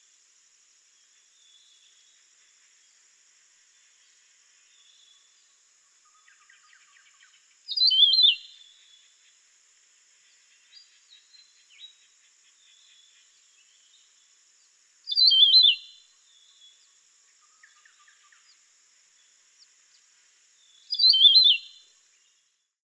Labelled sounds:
Puff-backed Bulbul (Euptilotus eutilotus)
- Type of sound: song